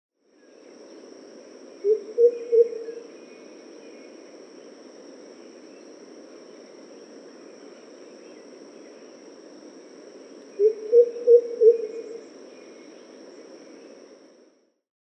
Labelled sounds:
Greater Coucal (Centropus sinensis)
- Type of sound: song
- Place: Kudawa area, Sri Lanka
- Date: 2016-03-31 6:00